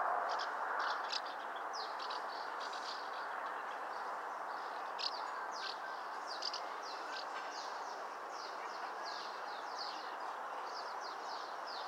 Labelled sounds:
Common House Martin (Delichon urbicum)
- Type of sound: flight call